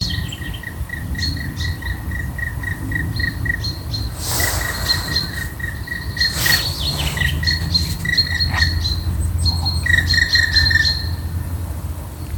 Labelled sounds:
Black Woodpecker (Dryocopus martius)
- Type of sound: flight call
- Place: Osijek, Općina Osijek, Osječko-baranjska županija, Croatia
- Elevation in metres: 80
- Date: 2021-03-13 10:00